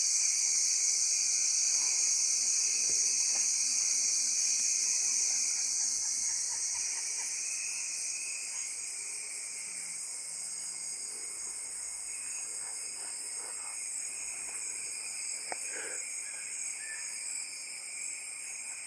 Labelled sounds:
Invisible Rail (Habroptila wallacii)
- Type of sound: alarm call